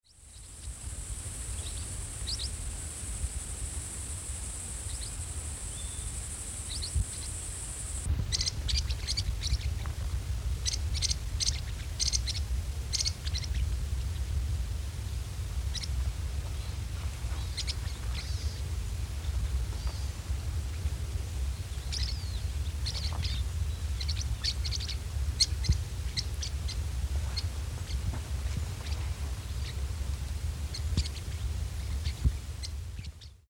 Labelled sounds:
Yellow-faced Parrotlet (Forpus xanthops)
- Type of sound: call
- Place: Bombax forest above Balsas, Amazonas, Peru
- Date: 2006-10-25 11:00
- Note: calls from a small flock perched on cacti